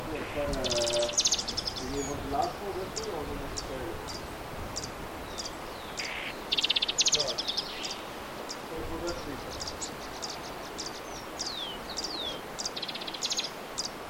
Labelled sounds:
House Wren (Troglodytes aedon)
- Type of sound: call
- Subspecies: audax
- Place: Rio Chonta, Valle de Sangal, Cajamarca, Peru
- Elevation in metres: 2900
- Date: 2014-05-15 13:00